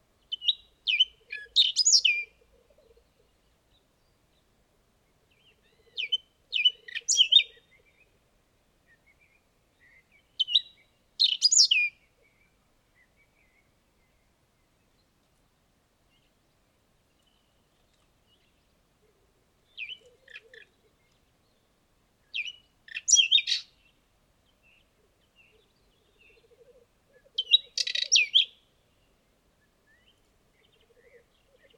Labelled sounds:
Whinchat (Saxicola rubetra)
- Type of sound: song